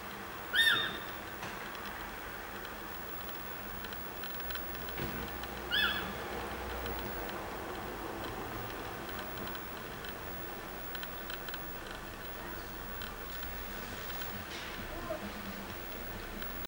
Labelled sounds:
Little Owl (Athene noctua)